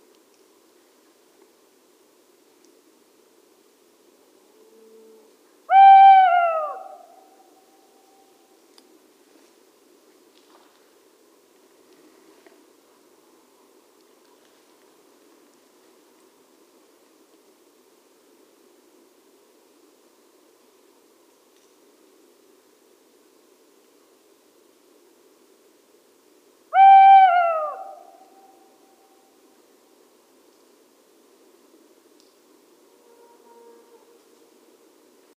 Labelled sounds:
Tawny Owl (Strix aluco)
- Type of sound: call